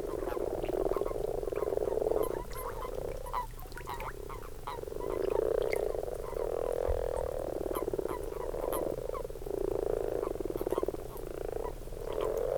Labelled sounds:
Common Frog (Rana temporaria)
- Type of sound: advertisement call